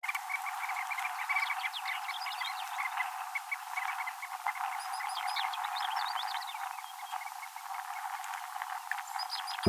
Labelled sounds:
Pallas's Sandgrouse (Syrrhaptes paradoxus)
- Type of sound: flight call
- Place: Ayteke Bi District, Aktobe, Kazakhstan
- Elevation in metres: 260
- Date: 2014-05-16 15:30